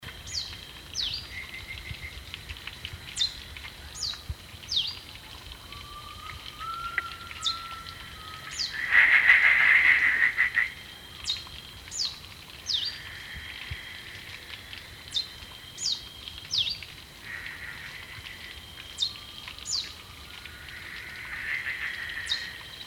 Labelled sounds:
Santa Marta Brushfinch (Atlapetes melanocephalus)
- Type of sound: song
- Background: Penelope argyrotis (song and wing rattle)
- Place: Magdalena: San Lorenzo ridge, Sierra Nevada de Santa Marta, Colombia
- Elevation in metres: 1950
- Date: 2007-02-11 05:50
- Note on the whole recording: Humid forest. Krabbe (2008) cut 1. Tape reference: A 17-27, -49